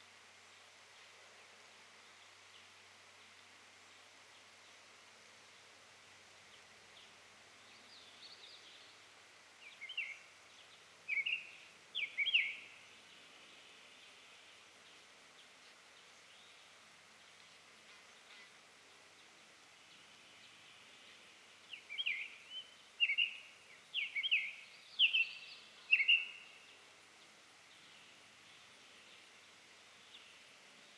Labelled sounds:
Summer Tanager (Piranga rubra)
- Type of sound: song